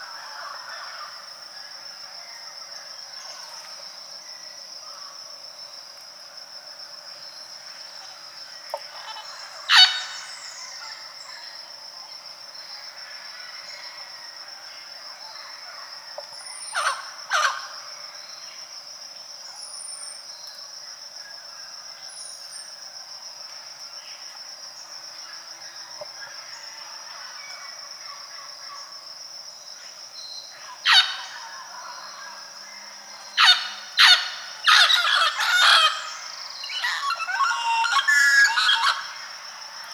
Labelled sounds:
Southern Mealy Amazon (Amazona farinosa)
- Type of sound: song